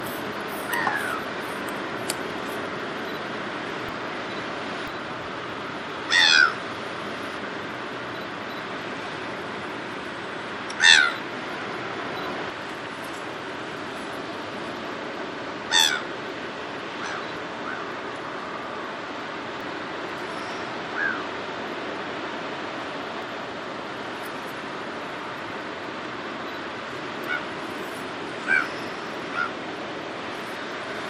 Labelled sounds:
Grey-headed Gull (Chroicocephalus cirrocephalus)
- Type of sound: call
- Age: adult
- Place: Rio Grande, Rio Grande do Sul, Brazil
- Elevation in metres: 10
- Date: 2021-11-12 7:58